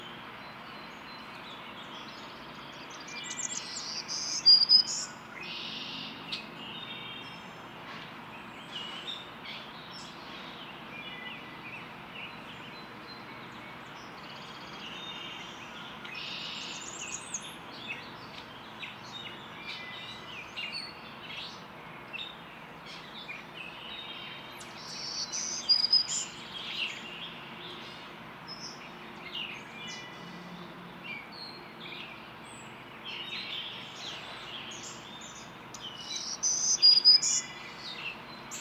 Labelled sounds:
Black-throated Green Warbler (Setophaga virens)
- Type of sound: song
- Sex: male
- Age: adult
- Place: Mine Falls, Nashua, Hillsborough County, New Hampshire, United States
- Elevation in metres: 50
- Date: 2021-05-15 05:00